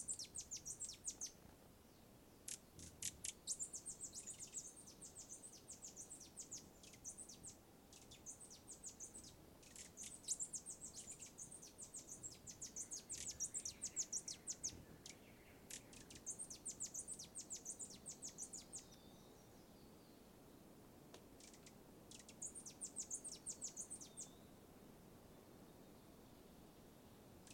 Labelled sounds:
Tyrian Metaltail (Metallura tyrianthina)
- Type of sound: song